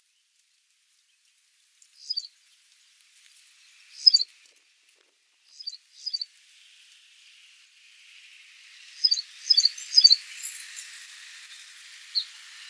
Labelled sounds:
Graceful Prinia (Prinia gracilis)
- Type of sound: call
- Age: adult
- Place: Aqaba Bird Observatory (near Aqaba), Liwa Qasabat al-Aqaba, Aqaba Governorate, Jordan
- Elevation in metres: 20
- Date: 2022-04-27 10:00
- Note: Single individual calling from trees